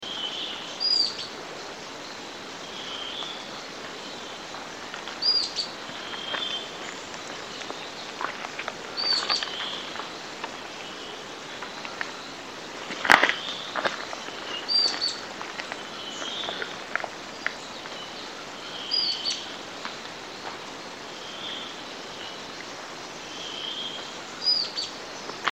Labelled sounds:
Streak-headed Antbird (Drymophila striaticeps)
- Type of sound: call
- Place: Cabañas San Isidro, Cosanga, Napo, Ecuador
- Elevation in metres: 2000
- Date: 2010-02-08 10:10